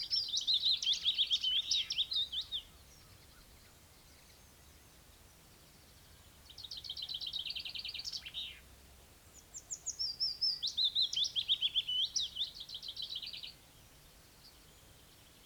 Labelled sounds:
Willow Warbler (Phylloscopus trochilus)
- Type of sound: song